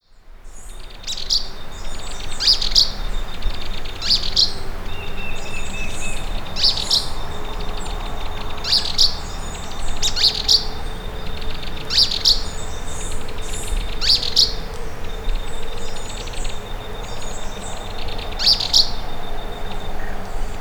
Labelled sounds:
Mouse-colored Tyrannulet (Phaeomyias murina)
- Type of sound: alarm call
- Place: Bela Vista de Minas, Minas Gerais, Brazil
- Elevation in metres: 700
- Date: 2016-01-31 06:30
- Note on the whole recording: ID 90% certain; filter: amplify (+3.3db); Atlantic semi-deciduous forest. 1 individual at 9m above ground. Recorded with ZOOM H5n and Sennheiser ME66 shotgun mic